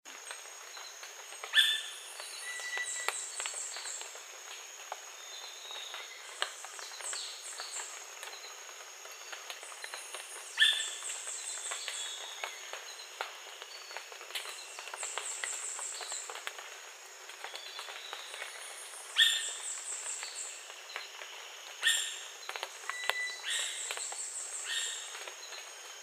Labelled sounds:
Guianan Red Cotinga (Phoenicircus carnifex)
- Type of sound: call
- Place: Port Inini, Centre spatial guyanais, Cayenne, French Guiana
- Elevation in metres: 40
- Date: 2012-06-30 07:22